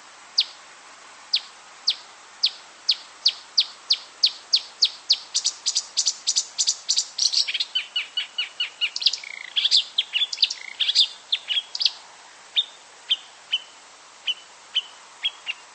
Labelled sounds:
Marsh Warbler (Acrocephalus palustris)
- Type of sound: song